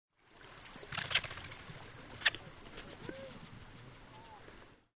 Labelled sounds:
Madagascar Snipe (Gallinago macrodactyla)
- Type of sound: call
- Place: Bemanevika, Mahajanga, Madagascar
- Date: 2012-10-06 16:00
- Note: Take off call